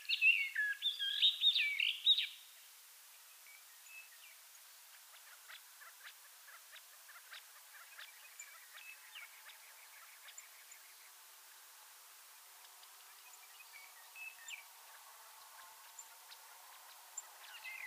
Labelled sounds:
Grey Thrasher (Toxostoma cinereum)
- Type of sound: song